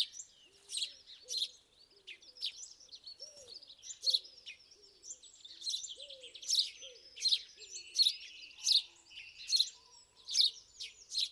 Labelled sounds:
House Sparrow (Passer domesticus)
- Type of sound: call